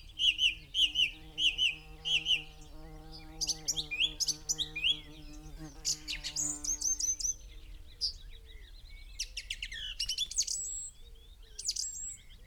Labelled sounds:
Song Thrush (Turdus philomelos)
- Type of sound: song